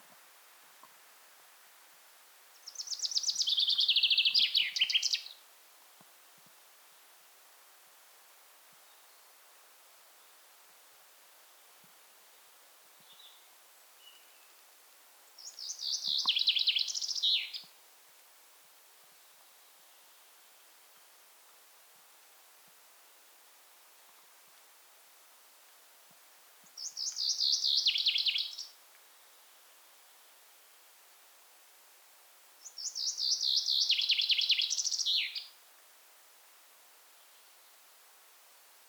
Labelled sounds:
Common Chaffinch (Fringilla coelebs)
- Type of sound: song